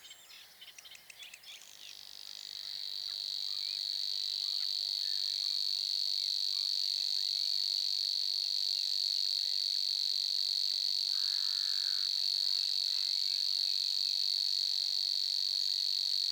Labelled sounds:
Savi's Warbler (Locustella luscinioides)
- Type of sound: song